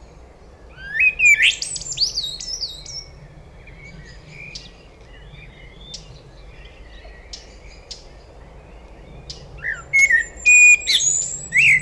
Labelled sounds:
Common Blackbird (Turdus merula)
- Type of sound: song